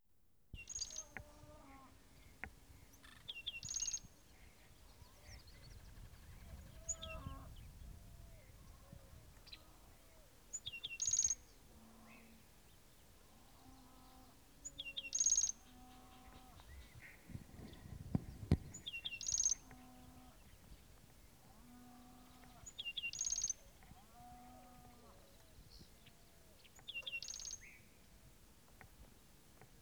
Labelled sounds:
Black-throated Sparrow (Amphispiza bilineata)
- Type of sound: song
- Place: Bonita Canyon, Chiricahua NM, Arizona, United States
- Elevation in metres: 1600
- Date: 1991-05-25 08:00